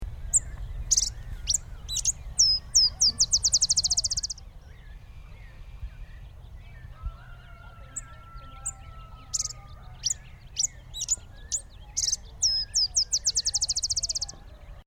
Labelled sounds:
Botteri's Sparrow (Peucaea botterii)
- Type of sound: song
- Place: San Augustin etla, Oaxaca, Mexico
- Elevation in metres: 1700
- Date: 2008-05-04 08:00